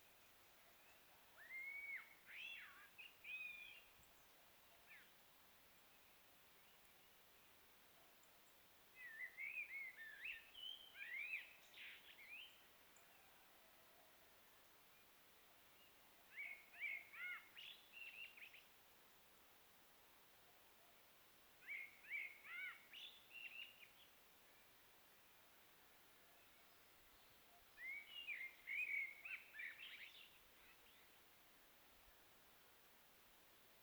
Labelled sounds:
Common Blackbird (Turdus merula)